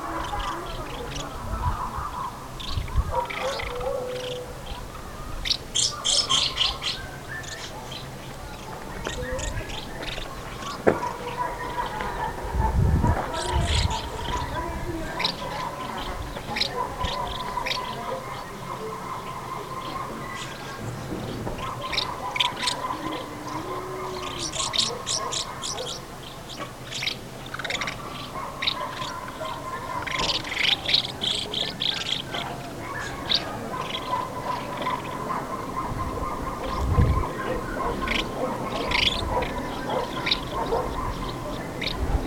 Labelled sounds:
Common House Martin (Delichon urbicum)